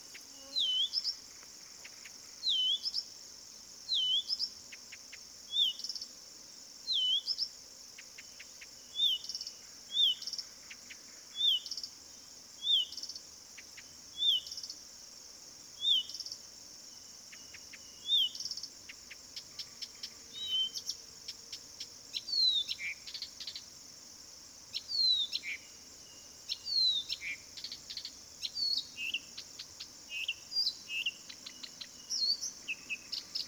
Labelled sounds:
Blyth's Reed Warbler (Acrocephalus dumetorum)
- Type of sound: song